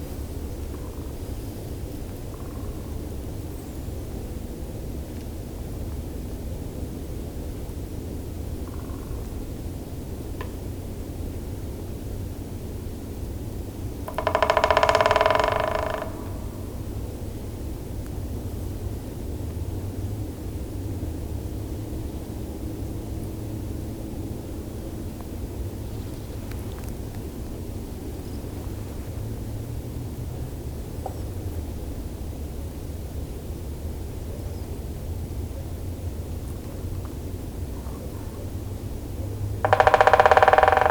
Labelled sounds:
White-backed Woodpecker (Dendrocopos leucotos)
- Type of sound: drumming